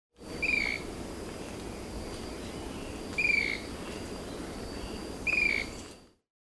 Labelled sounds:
Eared Pygmy Tyrant (Myiornis auricularis)
- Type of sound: song
- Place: Nazaré, Bahia., Brazil
- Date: 2007-11-15 6:00